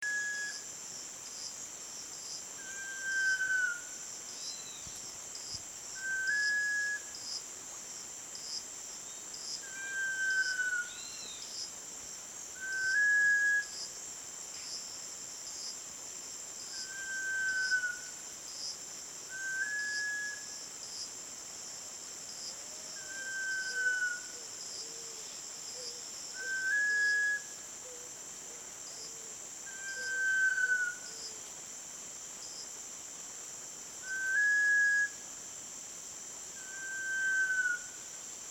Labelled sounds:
Sunbittern (Eurypyga helias)
- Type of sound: song
- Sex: female, male
- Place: Pouso Alegre, Poconé, Mato Grosso, Brazil
- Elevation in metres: 120
- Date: 2018-06-20 09:00